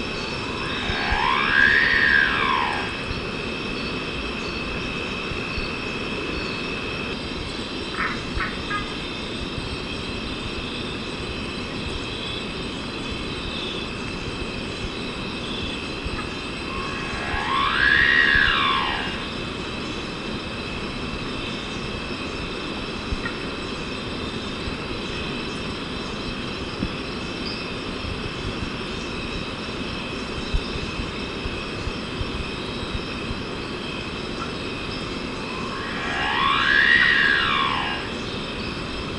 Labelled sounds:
Wattled Guan (Aburria aburri)
- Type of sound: song